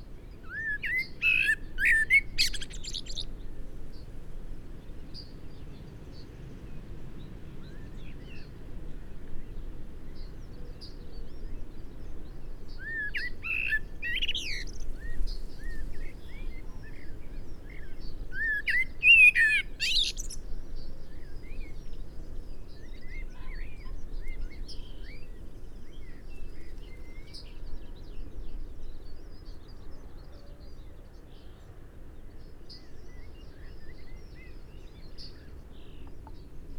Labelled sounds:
Common Blackbird (Turdus merula)
- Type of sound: song